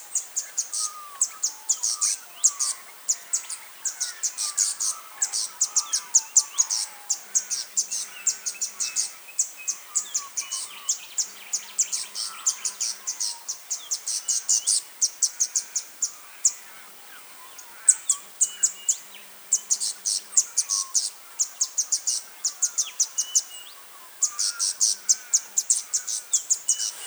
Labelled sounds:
Yellow Thornbill (Acanthiza nana)
- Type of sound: call